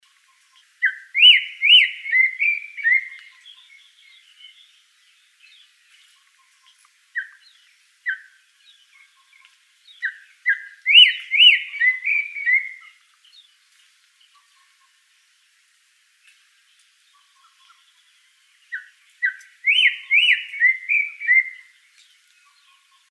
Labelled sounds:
Long-billed Bernieria (Bernieria madagascariensis)
- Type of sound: song
- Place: Anjozorobe, Mananara Lodge, Madagascar
- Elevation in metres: 1300
- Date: 2012-11-17